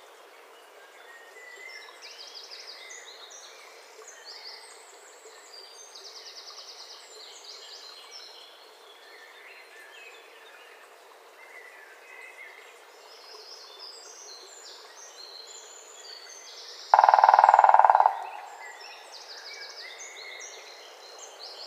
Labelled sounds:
Grey-headed Woodpecker (Picus canus)